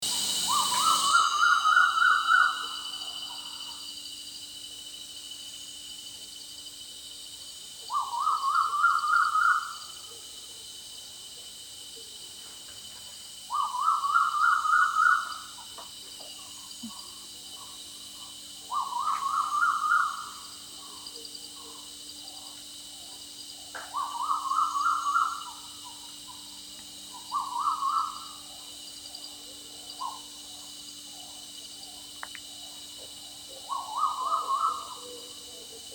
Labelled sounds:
Asian Koel (Eudynamys scolopaceus)
- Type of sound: call
- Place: Dehradun, Dehradun, Uttarakhand, India
- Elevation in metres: 600
- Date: 2014-06-24 19:30